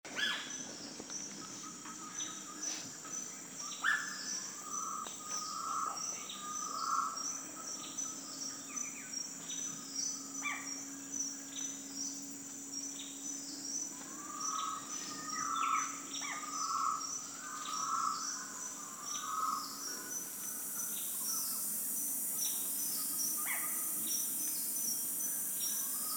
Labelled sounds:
Hooded Pitta (Pitta sordida)
- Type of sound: call
- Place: Kinabatangan District (near Kinabatangan), Bahagian Sandakan, Sabah, Malaysia
- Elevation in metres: 10
- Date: 2023-08-15 08:00